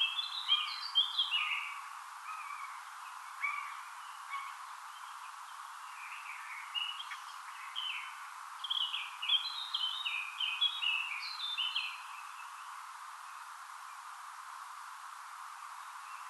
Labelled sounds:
Eurasian Blackcap (Sylvia atricapilla)
- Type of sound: song